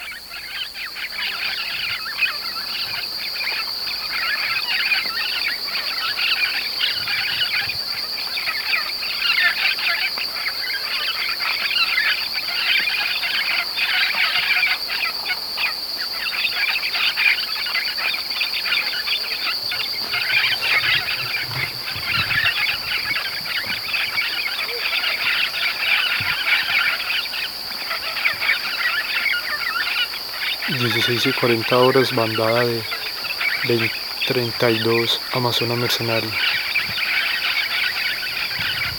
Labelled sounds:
Scaly-naped Amazon (Amazona mercenarius)
- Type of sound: flight call
- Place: Alto Bonito, Cañón del río Barbas, Vereda Cruces, Filandia, Quindío, Colombia
- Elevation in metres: 1850
- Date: 2008-01-15 16:35
- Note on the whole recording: A flock of 32 birds in flight. ID accurancy: 100%. Habitat: Pasture with dispersed trees near to forest. Code: OHM021B_0936 Amazona mercenaria. Equipment: Marantz PMD 222 with Sennheiser ME 66, TDK 60 SA-II